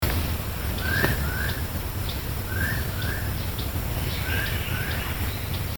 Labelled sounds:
Yellow-billed Cacique (Amblycercus holosericeus)
- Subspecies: holosericeus